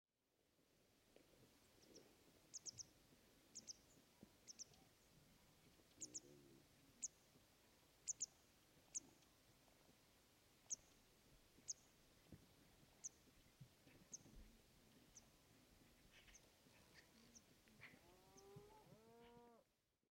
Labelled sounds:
Grey Wagtail (Motacilla cinerea)
- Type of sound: call
- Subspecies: cinerea
- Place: Khurkh Bird Ringing Station, Binder, Khentii, Mongolia
- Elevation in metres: 1100
- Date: 2022-08-29 11:00